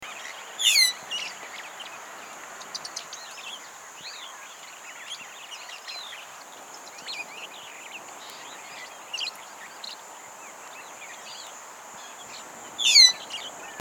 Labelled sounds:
White-headed Buffalo Weaver (Dinemellia dinemelli)
- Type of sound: call
- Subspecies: boehmi
- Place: Tarangire National Park, Tanzania
- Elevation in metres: 1200
- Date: 2017-10-30 12:13